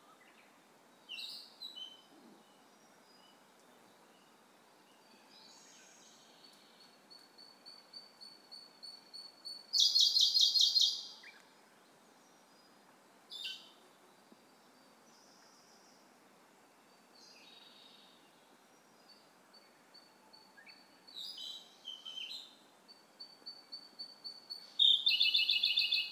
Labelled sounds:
Siberian Blue Robin (Larvivora cyane)
- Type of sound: song